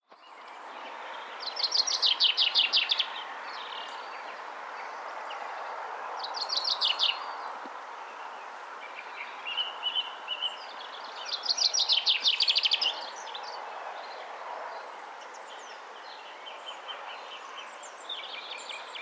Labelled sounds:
Common Chaffinch (Fringilla coelebs)
- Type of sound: song
- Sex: male
- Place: Maganey, Kildare, Ireland
- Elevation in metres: 50
- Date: 2018-02-17 09:00